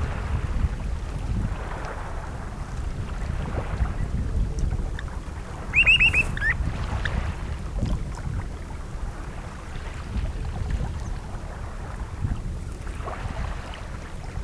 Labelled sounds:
Terek Sandpiper (Xenus cinereus)